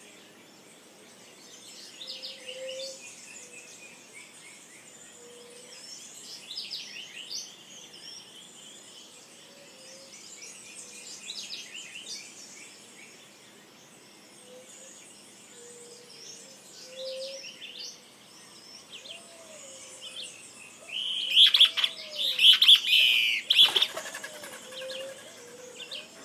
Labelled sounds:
Yellow-bellied Elaenia (Elaenia flavogaster)
- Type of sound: call